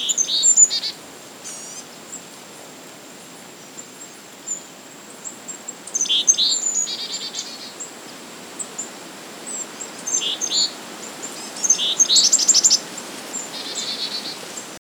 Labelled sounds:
Carolina Chickadee (Poecile carolinensis)
- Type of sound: call